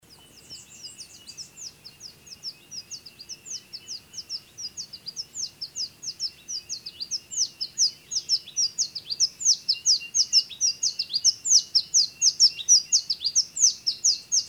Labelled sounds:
Yellow-crowned Whitestart (Myioborus flavivertex)
- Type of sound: duet, song
- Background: Synallaxis fuscorufa (song), Metallura tyrianthina (song)
- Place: Magdalena: San Lorenzo ridge, Sierra Nevada de Santa Marta, Colombia
- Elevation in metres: 2580
- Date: 2007-02-06 06:50
- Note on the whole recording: Humid forest. Krabbe (2008) cut 2. Tape reference: A 434-440, 447-481